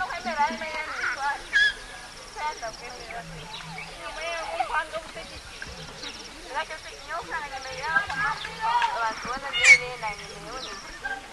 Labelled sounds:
Splendid Starling (Lamprotornis splendidus)
- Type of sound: song